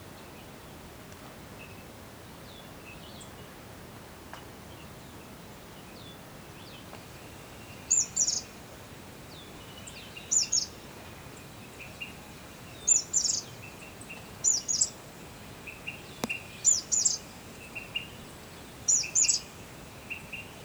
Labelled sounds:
Black-capped Tyrannulet (Phyllomyias nigrocapillus)
- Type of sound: song
- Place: Cerro Páramo de Miraflores, Colombia
- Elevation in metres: 3400
- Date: 2024-03-03 08:00